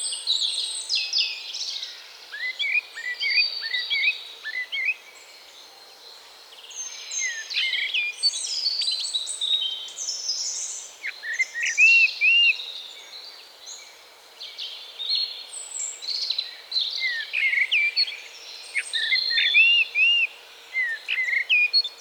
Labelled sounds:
Common Blackbird (Turdus merula)
- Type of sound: subsong